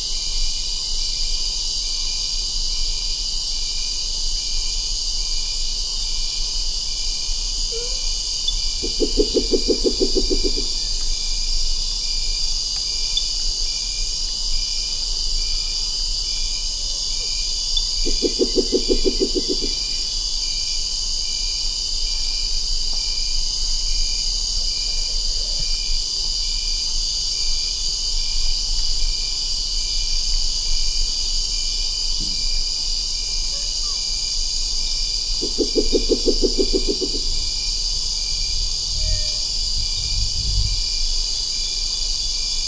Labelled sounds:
Spectacled Owl (Pulsatrix perspicillata)